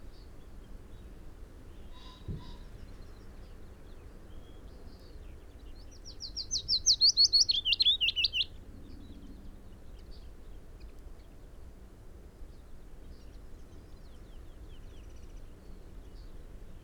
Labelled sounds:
Willow Warbler (Phylloscopus trochilus)
- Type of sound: song